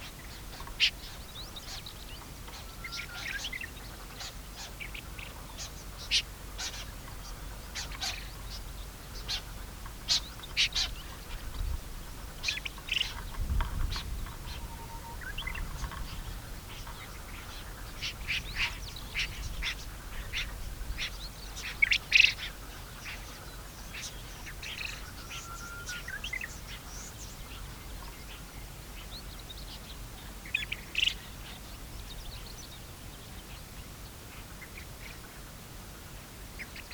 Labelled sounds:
Japanese Quail (Coturnix japonica)
- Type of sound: song